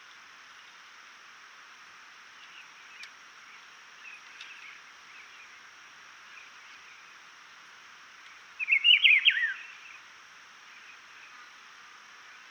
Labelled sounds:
Rufous-browed Peppershrike (Cyclarhis gujanensis)
- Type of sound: call